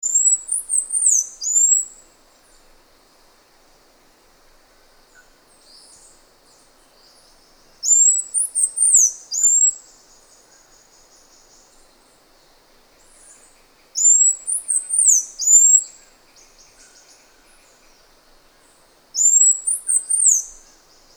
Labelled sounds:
Half-collared Sparrow (Arremon semitorquatus)
- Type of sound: canto
- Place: Tecnotruta - Santa Marta, Ibitirama-ES, Espírito Santo, Brazil
- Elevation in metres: 1100
- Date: 2016-09-25 11:35